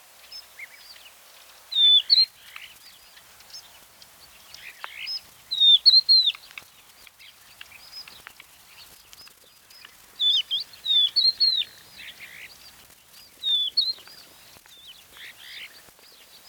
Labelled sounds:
Crested Lark (Galerida cristata)